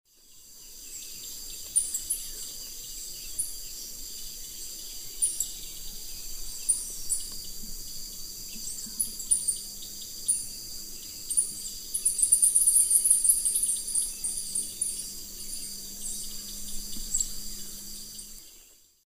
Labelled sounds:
Turquoise Tanager (Tangara mexicana)
- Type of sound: call, flight call
- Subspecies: boliviana
- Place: Napo: Archidona, Ecuador
- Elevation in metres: 600